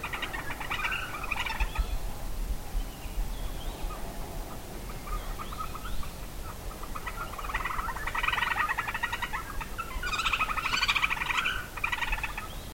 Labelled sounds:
Black Crake (Zapornia flavirostra)
- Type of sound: call